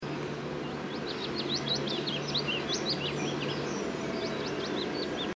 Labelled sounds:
Willow Warbler (Phylloscopus trochilus)
- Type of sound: song
- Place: London Borough of Southwark (near London), Greater London, England, United Kingdom
- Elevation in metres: 10
- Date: 2016-04-08 09:00